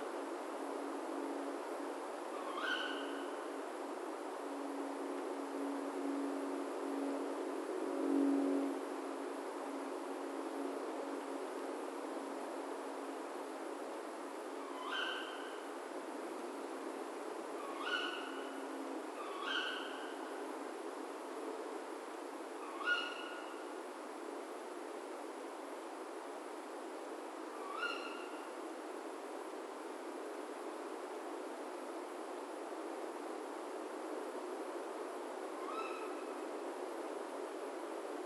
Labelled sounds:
Tawny Owl (Strix aluco)
- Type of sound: call